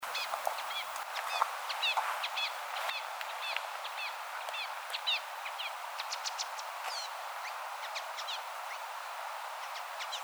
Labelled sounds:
Golden-backed Mountain Tanager (Cnemathraupis aureodorsalis)
- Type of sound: call, song
- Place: Bosque Unchog, Huanuco dept., Peru
- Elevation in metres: 3250
- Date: 2010-05-26 13:30
- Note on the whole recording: Probably natural song from one of three birds in treeline cloud forest